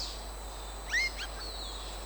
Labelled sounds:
Fieldfare (Turdus pilaris)
- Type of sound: flight call
- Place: Hov, Uppsala, Uppsala län, Sweden
- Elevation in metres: 30
- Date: 2021-10-31 14:06